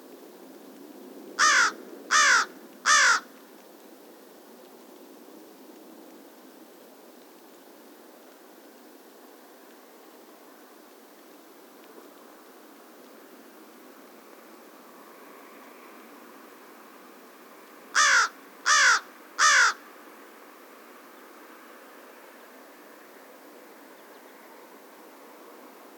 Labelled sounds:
American Crow (Corvus brachyrhynchos)
- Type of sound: call
- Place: Bush Lake Beach, Bloomington, MN, United States
- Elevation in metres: 260
- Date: 2023-11-02 11:00